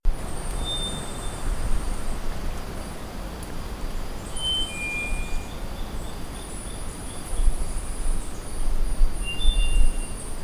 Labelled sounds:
Varied Solitaire (Myadestes coloratus)
- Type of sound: song
- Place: Cerro Chucanti, Darien Province, Panama
- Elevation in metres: 900
- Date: 2018-03-30 16:29
- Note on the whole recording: Solitaire was out of view, but probably was the same bird as in XC408891 and XC408892. Recording was normalized to -3dB, but not noise-reduced (I didn't want to risk losing any of the song's quality)